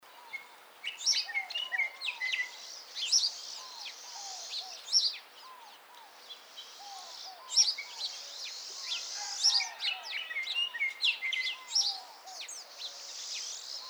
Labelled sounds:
Scott's Oriole (Icterus parisorum)
- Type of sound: call, song
- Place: Portal, Arizona, United States
- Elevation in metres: 1400
- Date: 2013-03-23 08:10